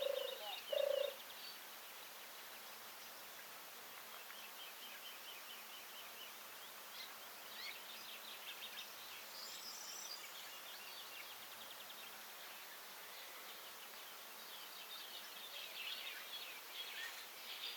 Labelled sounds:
European Turtle Dove (Streptopelia turtur)
- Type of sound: song